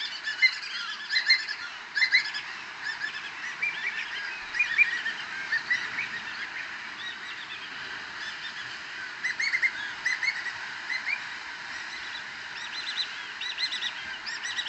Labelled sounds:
Barolo Shearwater (Puffinus baroli)